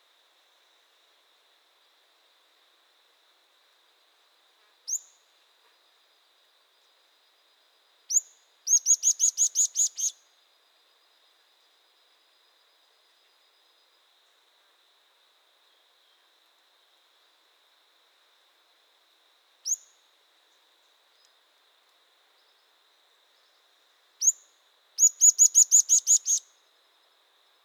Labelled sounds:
Yellow-olive Flatbill (Tolmomyias sulphurescens)
- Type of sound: call?